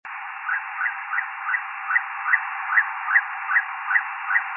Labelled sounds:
Puerto Rican Nightjar (Antrostomus noctitherus)
- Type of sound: song
- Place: Guanico State Forest (end of Route 333), Puerto Rico
- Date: 2002-01-15 5:30
- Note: normal song 2 - 15 notes